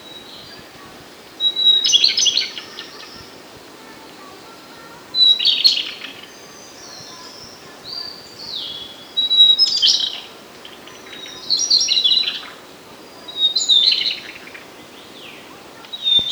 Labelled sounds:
Taiwan Shortwing (Brachypteryx goodfellowi)
- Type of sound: song
- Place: Lugu Township, Nantou County, Taiwan
- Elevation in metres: 1100
- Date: 1984-07-13 10:30
- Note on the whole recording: One male in tangled vegetation with grasses on slope at edge of forest